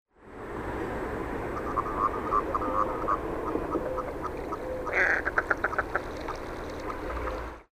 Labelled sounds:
Common Merganser (Mergus merganser)
- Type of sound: call, chuckling
- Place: Upper Hanover (near Pennsburg), Montgomery, Pennsylvania, United States
- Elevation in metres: 90
- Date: 2014-03-27 07:00